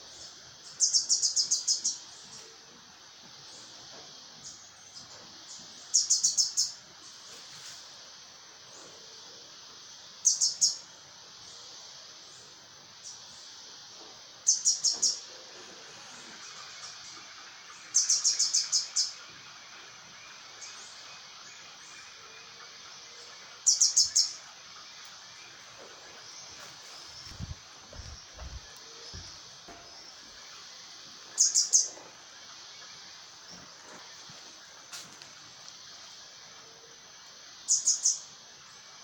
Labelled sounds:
Chestnut-capped Warbler (Basileuterus delattrii)
- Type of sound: call
- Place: El Valle de Antón, Coclé Province, Panama
- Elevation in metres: 600
- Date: 2021-08-30 11:42